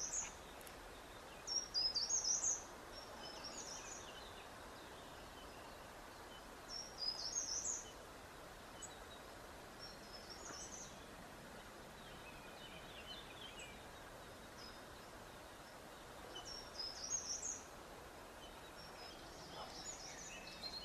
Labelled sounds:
Short-toed Treecreeper (Certhia brachydactyla)